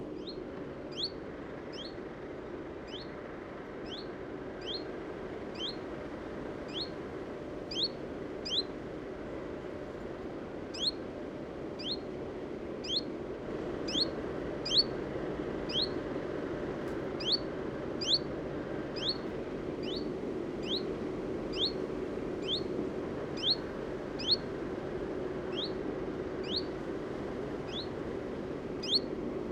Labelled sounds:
Common Chiffchaff (Phylloscopus collybita)
- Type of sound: call
- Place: West Thurrock Marshes, Thurrock, England, United Kingdom
- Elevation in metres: 0
- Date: 2023-09-27 12:00